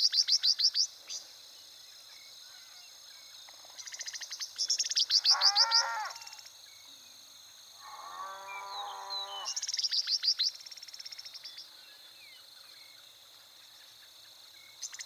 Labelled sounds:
Eastern Meadowlark (Sturnella magna)